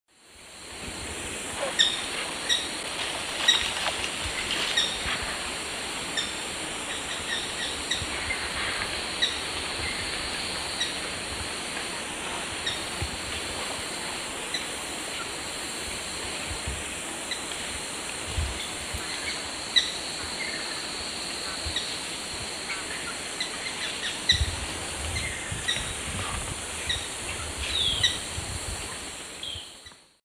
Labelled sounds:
Red-stained Woodpecker (Veniliornis affinis)
- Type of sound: call
- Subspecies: hilaris
- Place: Napo: El Para, E of Archidona, Ecuador
- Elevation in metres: 750